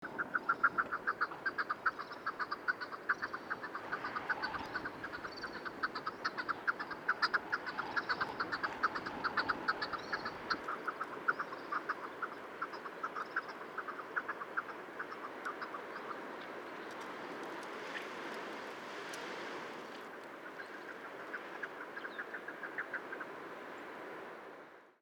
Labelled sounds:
Chukar Partridge (Alectoris chukar)
- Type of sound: song
- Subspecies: kurdestanica
- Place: Parvar, Mahdishahr, Mazandaran Province, Iran
- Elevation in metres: 1900
- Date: 2017-04-19 18:54